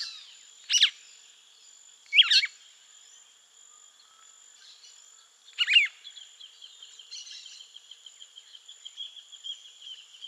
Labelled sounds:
Red-crested Cardinal (Paroaria coronata)